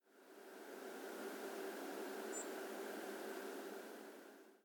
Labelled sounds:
European Robin (Erithacus rubecula)
- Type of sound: flight call
- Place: Tychy Hetmańska (near Tychy), Tychy, śląskie, Poland
- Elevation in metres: 260
- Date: 2019-09-08 23:33